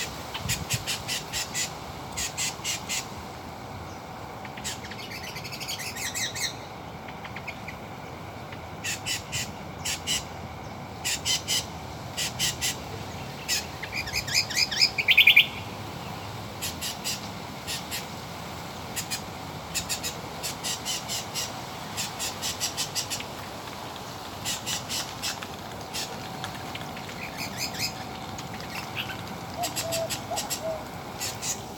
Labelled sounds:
Brown Honeyeater (Lichmera indistincta)
- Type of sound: call